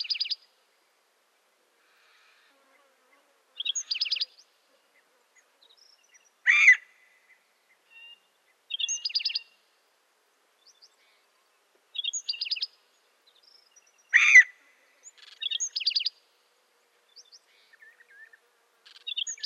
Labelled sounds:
Scaled Quail (Callipepla squamata)